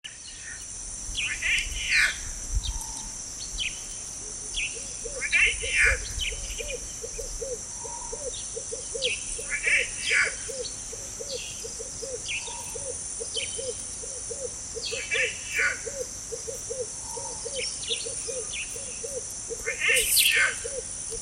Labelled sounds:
Splendid Starling (Lamprotornis splendidus)
- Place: Bakoumba, Lekoko, Haut-Ogooue, Gabon
- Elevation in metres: 600
- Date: 2021-06-12 08:53
- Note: Several species vocalizing at a forest edge and from a small forest patch with an open area in between